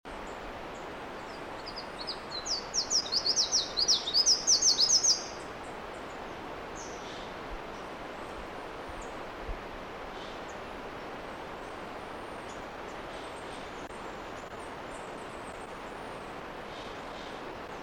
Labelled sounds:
Golden-fronted Whitestart (Myioborus ornatus)